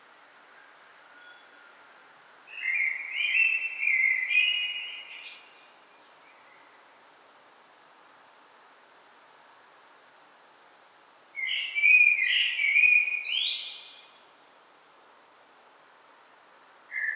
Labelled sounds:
Common Blackbird (Turdus merula)
- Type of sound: song